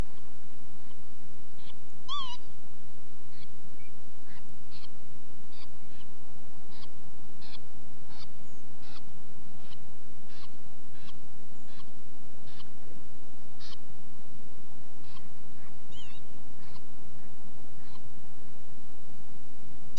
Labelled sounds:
Northern Lapwing (Vanellus vanellus)
- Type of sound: nocturnal flight call
- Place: Ballyvoge, Cork, County Cork, Ireland
- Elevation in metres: 50
- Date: 2021-10-20 04:30